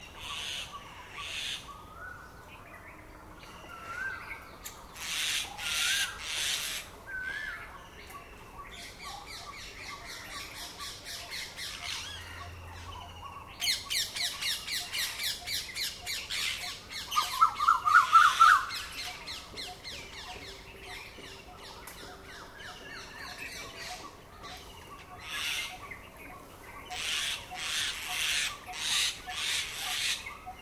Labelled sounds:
Common Myna (Acridotheres tristis)
- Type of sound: Nest defending calls, alarm call
- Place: Narendrapur, West Bengal, India
- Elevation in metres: 10
- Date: 2013-04-14 06:30
- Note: Two common mynas trying to defend their nesting site on top of a dead coconut tree stump with the top leaves gone. The other claimant to the same sight is a rose-ringed parakeet that comes flying in and makes several attempts/sorties to stake claim to the same spot. On an overcast morning with a short thunderstorm the previous night